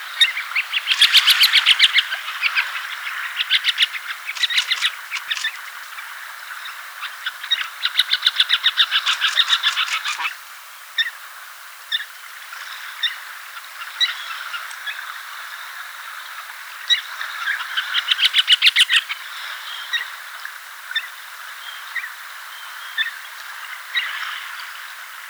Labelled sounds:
Sanderling (Calidris alba)
- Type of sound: call, song, feeding pair
- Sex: female, male
- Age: adult
- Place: Fredheim, Sassen, Svalbard, Norway
- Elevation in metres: 0
- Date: 2019-06-11 14:00